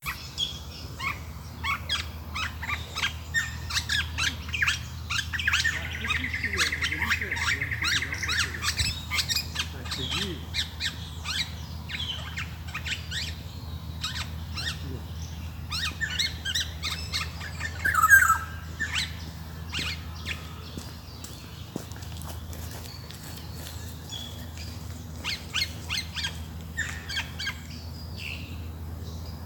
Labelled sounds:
Olive-backed Oriole (Oriolus sagittatus)
- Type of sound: song
- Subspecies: sagittatus
- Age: adult
- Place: Aspley, Brisbane City, Queensland, Australia
- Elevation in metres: 30
- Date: 2020-06-01 10:47